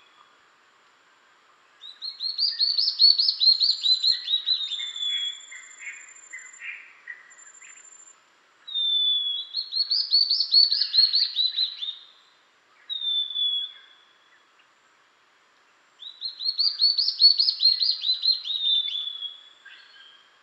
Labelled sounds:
Spot-backed Antbird (Hylophylax naevius)
- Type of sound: song